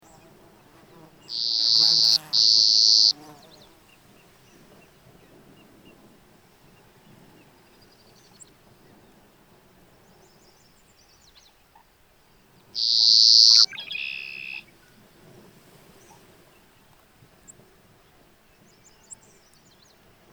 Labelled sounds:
Clay-colored Sparrow (Spizella pallida)
- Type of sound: song
- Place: Burke County prairie potholes, North Dakota, United States
- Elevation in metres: 750
- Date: 2012-06-08 11:40
- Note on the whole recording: natural vocalization from a bird in an area of short shrubs in weeds in the midst of tall grass prairie, agriculture, and prairie potholes